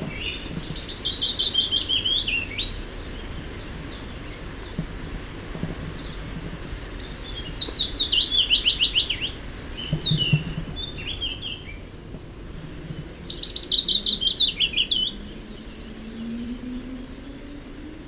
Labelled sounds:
Willow Warbler (Phylloscopus trochilus)
- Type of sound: song